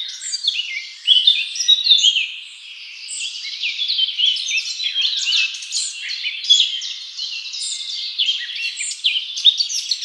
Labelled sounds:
Spotted Flycatcher (Muscicapa striata)
- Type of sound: song